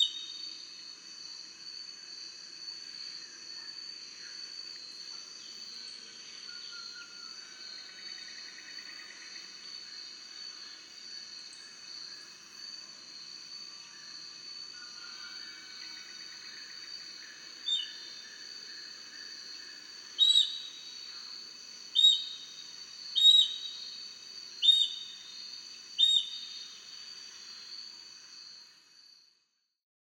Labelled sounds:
Wallace's Hawk-Eagle (Nisaetus nanus)
- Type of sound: call